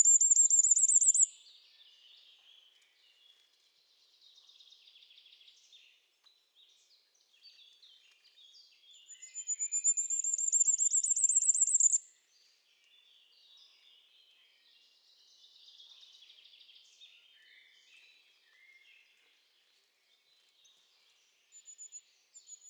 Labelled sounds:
Common Firecrest (Regulus ignicapilla)
- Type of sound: song